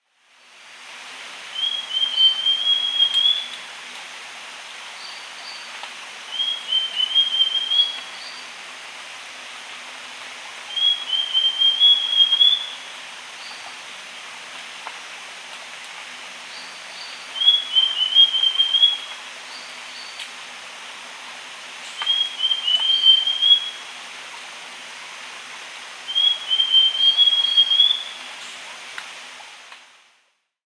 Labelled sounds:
Pale Blue Flycatcher (Cyornis unicolor)
- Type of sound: song
- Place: Gunung Halimun NP, West Java, Indonesia
- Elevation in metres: 1300
- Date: 2015-02-19 08:30